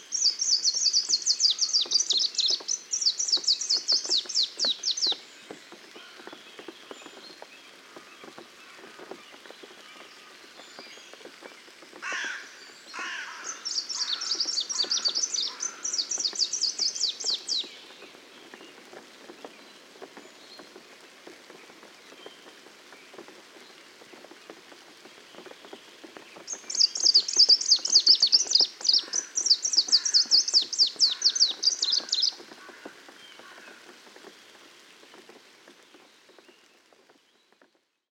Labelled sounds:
Greenish Warbler (Phylloscopus trochiloides)
- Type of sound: song